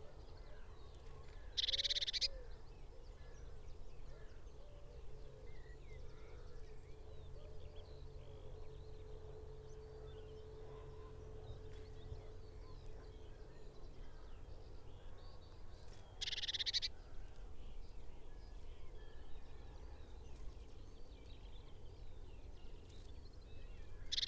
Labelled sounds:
Great Tit (Parus major)